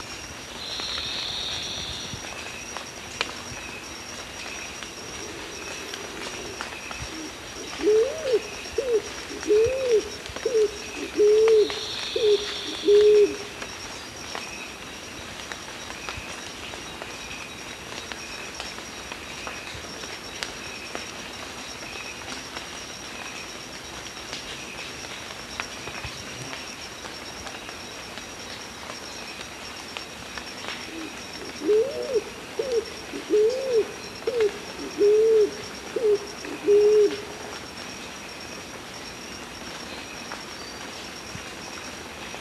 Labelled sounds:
Scaled Pigeon (Patagioenas speciosa)
- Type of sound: song